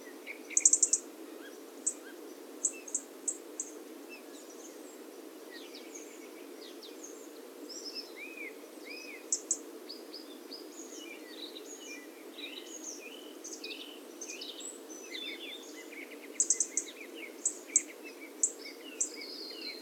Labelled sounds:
European Robin (Erithacus rubecula)
- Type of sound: song